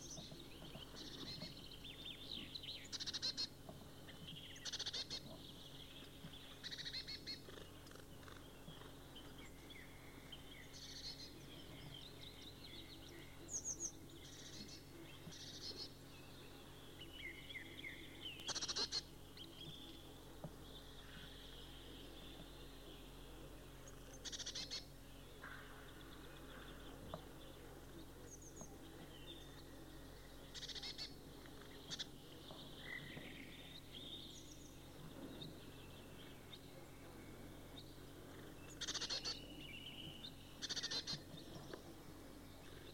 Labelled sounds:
Eurasian Blue Tit (Cyanistes caeruleus)
- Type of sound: call
- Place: Takenetorp, Högboda, Värmland, Sweden
- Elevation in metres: 150
- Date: 1997-05-17 08:00